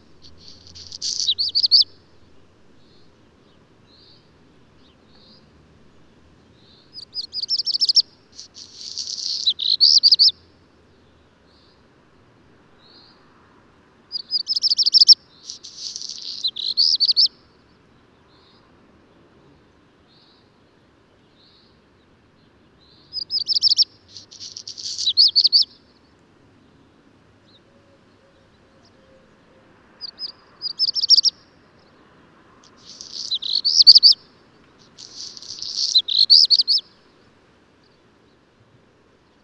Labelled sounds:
Black Redstart (Phoenicurus ochruros)
- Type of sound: song